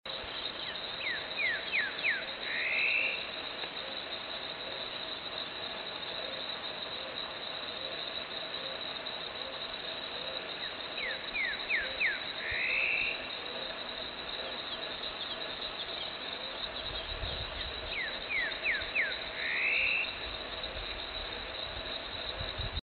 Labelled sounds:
Blue-grey Saltator (Saltator coerulescens)
- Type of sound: song
- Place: rio Madeira, Porto Velho, Rondônia, Brazil
- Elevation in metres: 120
- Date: 2011-02-26 10:00
- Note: Near Abunã District, right bank of Madeira River. With Brunão Rennó, André De Luca, Gláucia Del-Rio e Vinicius Tonetti!